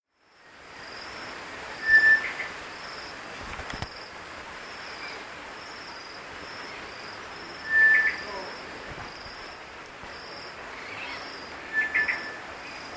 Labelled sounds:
Swamp Boubou (Laniarius bicolor)
- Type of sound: song
- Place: Okavango River Lodge, Maun, Ngamiland East, Botswana
- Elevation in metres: 950
- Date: 2014-02-10 14:22
- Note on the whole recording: Duett-Song